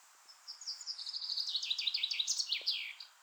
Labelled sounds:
Common Chaffinch (Fringilla coelebs)
- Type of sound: song
- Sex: male
- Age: adult
- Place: Dresden, Sachsen, Germany
- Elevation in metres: 120
- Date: 2022-04-07 15:37